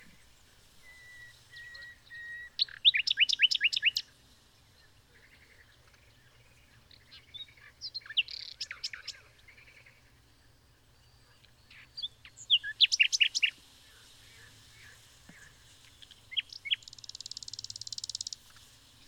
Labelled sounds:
Common Nightingale (Luscinia megarhynchos)
- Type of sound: song
- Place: Lattes, Hérault, Occitanie, France
- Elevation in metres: 0
- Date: 2019-05-16 08:58
- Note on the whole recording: Tascam DR05 - Wildtronics parabole. During a bird training for AFB (Agence française de la Biodiversité), French Agency for Biodiversity. Mejean site, Lattes (34)